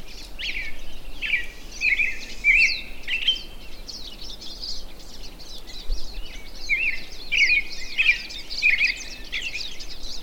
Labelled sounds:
American Robin (Turdus migratorius)
- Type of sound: song